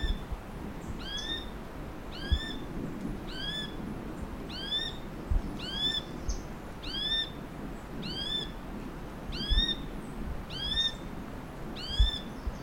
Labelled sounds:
Rufous Spinetail (Synallaxis unirufa)
- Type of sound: song